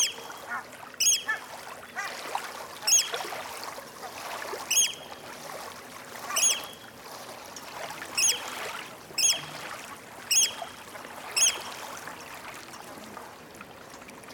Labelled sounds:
Eurasian Oystercatcher (Haematopus ostralegus)
- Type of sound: call